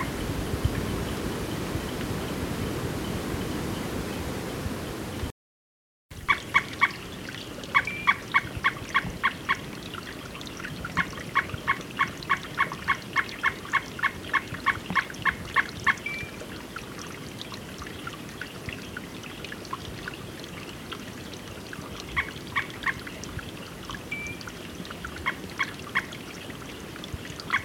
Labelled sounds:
Blackish Tapaculo (Scytalopus latrans)
- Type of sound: song